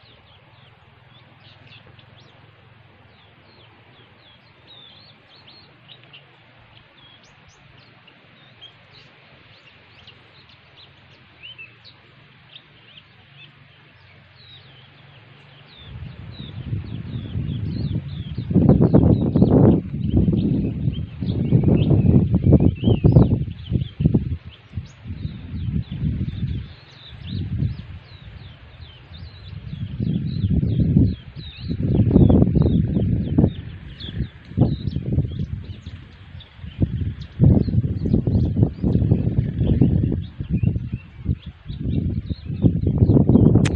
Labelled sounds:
Pale White-eye (Zosterops flavilateralis)